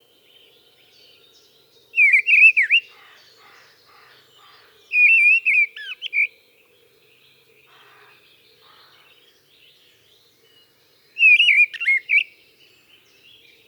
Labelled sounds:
Mistle Thrush (Turdus viscivorus)
- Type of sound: song
- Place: near Capheaton, Northumberland, England, United Kingdom
- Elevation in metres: 190
- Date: 2004-04-11 06:30